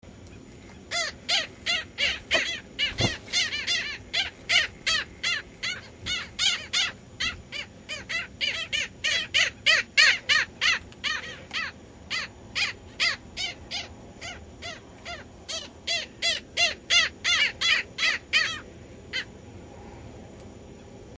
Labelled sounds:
Black Skimmer (Rynchops niger)
- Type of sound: alarm call
- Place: Uruguay Laguna de José Ignacio, Maldonado, Uruguay
- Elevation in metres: 00
- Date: 2008-05-04 15:10